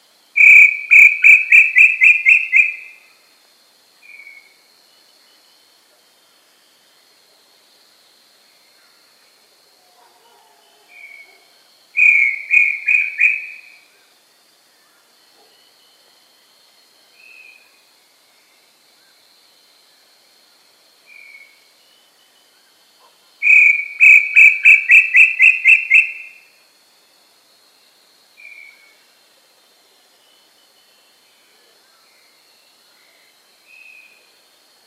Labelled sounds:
Brown Tinamou (Crypturellus obsoletus)
- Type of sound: song